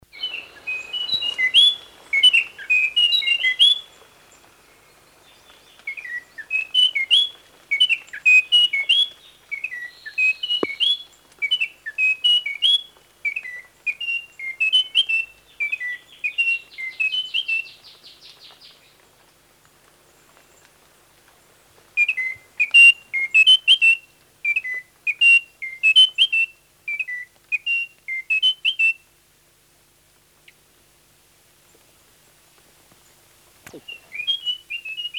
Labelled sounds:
Munchique Wood Wren (Henicorhina negreti)
- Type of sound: call, song
- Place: Risaralda: 2 km S Mesenia, Colombia
- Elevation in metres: 2400
- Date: 2004-08-24 06:30
- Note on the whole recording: Seen well. Tape ref. A 551-583